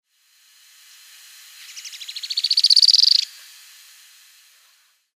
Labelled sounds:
Puna Canastero (Asthenes sclateri)
- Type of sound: song
- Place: El Infiernillo, Tafi del Valle, Tucuman, Argentina
- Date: 2005-03-26